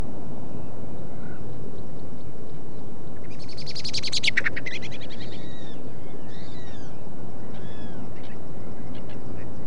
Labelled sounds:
Common Blackbird (Turdus merula)
- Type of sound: flight call
- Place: Tacumshane, Wexford, County Wexford, Ireland
- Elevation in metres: 0
- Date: 2022-04-17 07:30